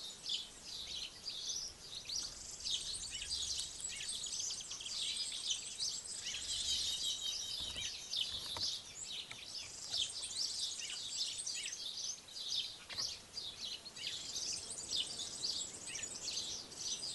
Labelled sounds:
House Sparrow (Passer domesticus)